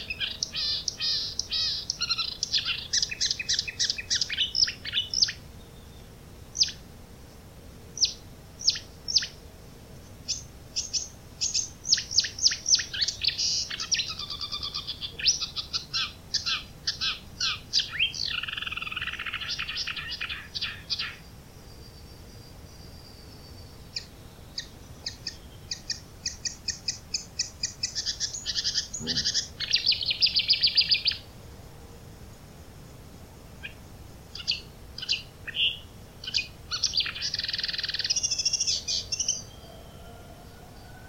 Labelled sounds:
Marsh Warbler (Acrocephalus palustris)
- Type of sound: song